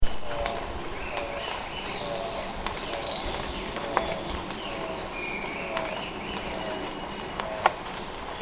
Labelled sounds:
Spot-billed Toucanet (Selenidera maculirostris)
- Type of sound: song
- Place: Caraguatatuba, Paraibuna, São Paulo, Brazil
- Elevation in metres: 800
- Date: 2015-10-19 07:30